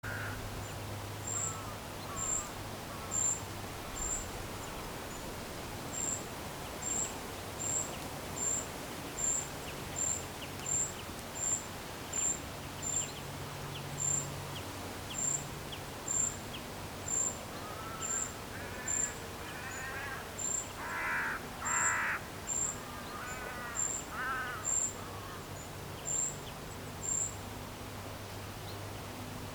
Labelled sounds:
Eurasian Treecreeper (Certhia familiaris)
- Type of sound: call
- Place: Kharabalinskiy rayon, Astrakhanskaya oblast', Russian Federation
- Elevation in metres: -20
- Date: 2016-10-15 08:00